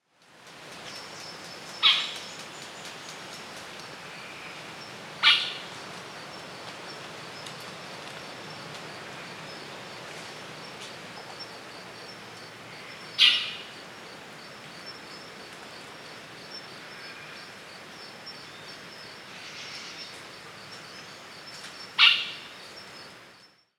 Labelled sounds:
Rufous Shrikethrush (Colluricincla rufogaster)
- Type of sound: call
- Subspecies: griseata
- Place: Wallaman Falls Rd, Girringun National Park, Queensland, Australia
- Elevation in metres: 600
- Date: 2018-09-08 09:30